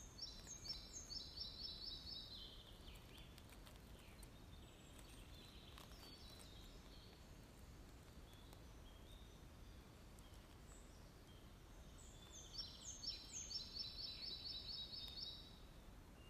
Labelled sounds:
Red-breasted Flycatcher (Ficedula parva)
- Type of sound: song